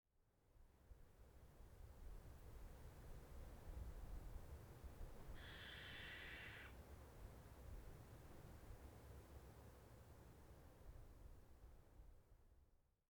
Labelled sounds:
Western Barn Owl (Tyto alba)
- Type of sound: call
- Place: Rùm, Highland Council, Scotland, United Kingdom
- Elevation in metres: 10
- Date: 2022-04-21 22:00